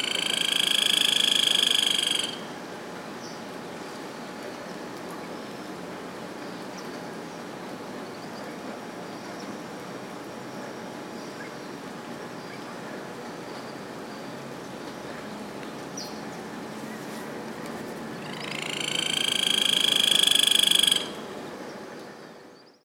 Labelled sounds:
Golden-olive Woodpecker (Colaptes rubiginosus)
- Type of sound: song